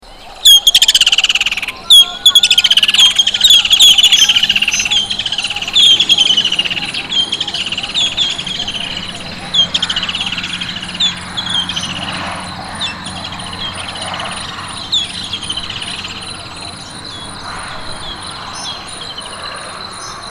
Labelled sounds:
Grey-headed Kingfisher (Halcyon leucocephala)
- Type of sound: call
- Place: Ouadiour, Gossas, Fatick, Senegal
- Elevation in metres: 30
- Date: 2015-10-10 10:32